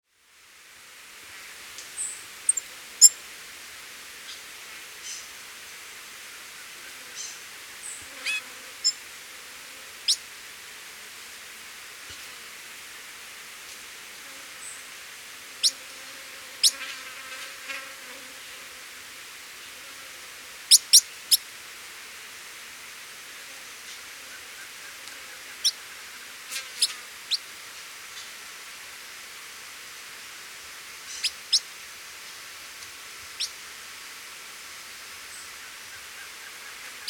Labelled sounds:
Orange-bellied Euphonia (Euphonia xanthogaster)
- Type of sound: call
- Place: Tinguá, Nova Iguaçu, Rio de Janeiro, Brazil
- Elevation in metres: 350
- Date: 2020-08-11 11:13